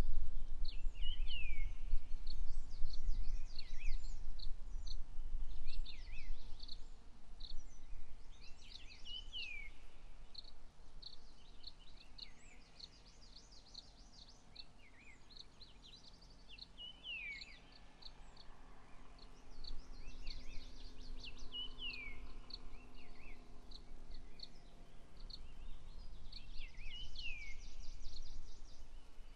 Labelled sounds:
Buff-throated Warbler (Phylloscopus subaffinis)
- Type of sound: call